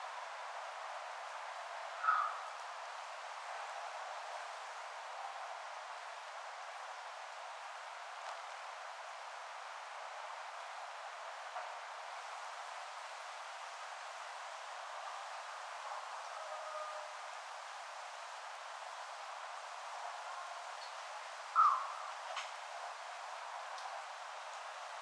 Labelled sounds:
Eurasian Bittern (Botaurus stellaris)
- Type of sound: flight call, nocturnal flight call
- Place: tuin Guus, Laplacestraat Amsterdam, Netherlands
- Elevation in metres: 0
- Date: 2023-08-24 00:29
- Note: Olympus LS14 with primo-microphones in a garden in the east part of Amsterdam